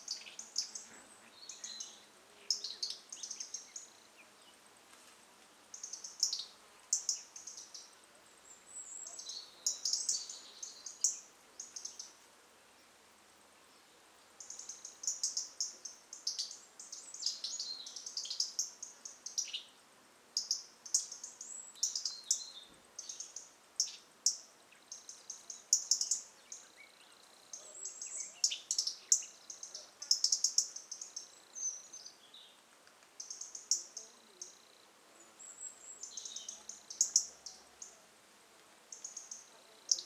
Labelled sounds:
European Robin (Erithacus rubecula)
- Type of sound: call